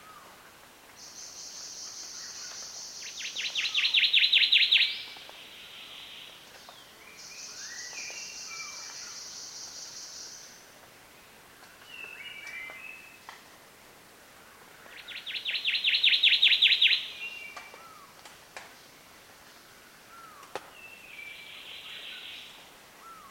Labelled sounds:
Evergreen Forest Warbler (Bradypterus lopezi)
- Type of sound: song